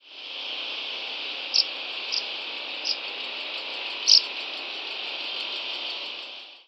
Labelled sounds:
Indian Silverbill (Euodice malabarica)
- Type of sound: call
- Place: Nice, Alpes-Maritimes, Provence-Alpes-Côte d'Azur, France
- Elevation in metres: 10
- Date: 2019-01-04 13:00